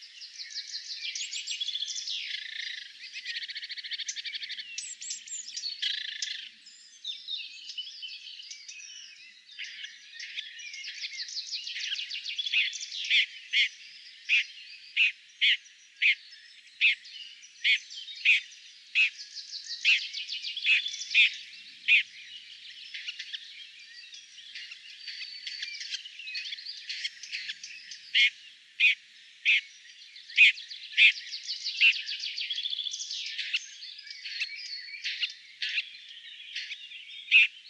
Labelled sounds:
Red-backed Shrike (Lanius collurio)
- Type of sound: song
- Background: (Achtergrond: Vink)
- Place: Waharday, Luxembourg, Belgium
- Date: 2008-05-25 09:20
- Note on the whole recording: First song with several imitations, then more typical call